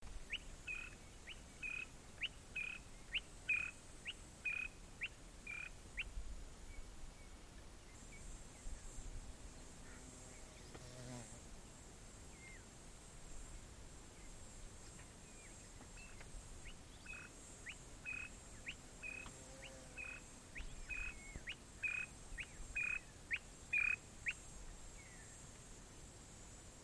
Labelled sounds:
Greater Honeyguide (Indicator indicator)
- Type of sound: song
- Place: Camdeboo Local Municipality, Western District, Eastern Cape, South Africa
- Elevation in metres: 1000
- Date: 2020-01-02 09:00